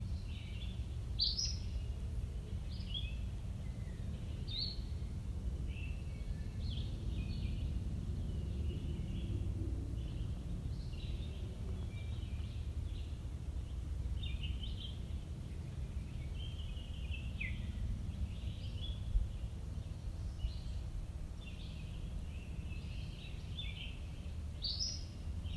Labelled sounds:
Acadian Flycatcher (Empidonax virescens)
- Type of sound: song
- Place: Central Elgin (near Union), Elgin County, Ontario, Canada
- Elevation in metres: 220
- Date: 2019-05-25 13:00